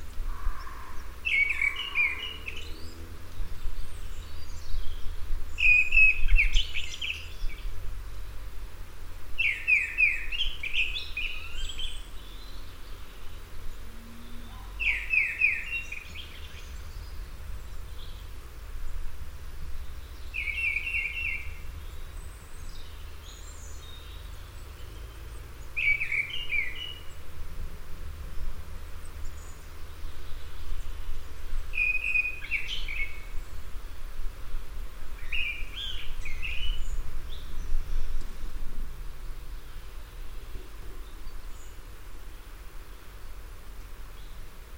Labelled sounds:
Mistle Thrush (Turdus viscivorus)
- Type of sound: song